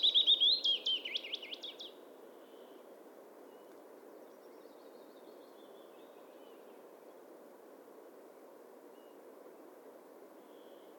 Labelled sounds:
Willow Warbler (Phylloscopus trochilus)
- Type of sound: song